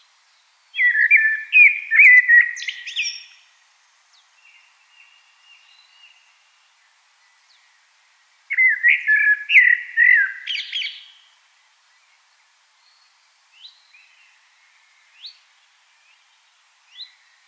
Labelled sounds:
Common Blackbird (Turdus merula)
- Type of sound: song